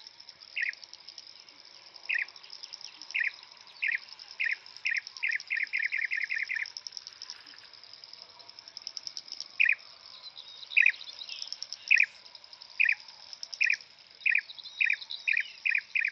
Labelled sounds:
Little Rush Warbler (Bradypterus baboecala)
- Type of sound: song